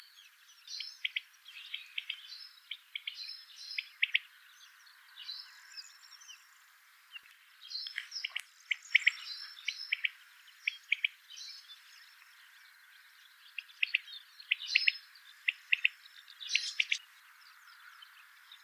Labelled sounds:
Common Quail (Coturnix coturnix)
- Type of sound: call
- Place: Mahmudia, Județul Tulcea, Romania
- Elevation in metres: 50
- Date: 2014-05-04 19:30